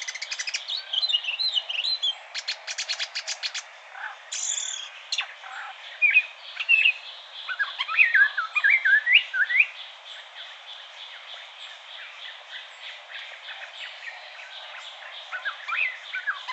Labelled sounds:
Rüppell's Robin-Chat (Cossypha semirufa)
- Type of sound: song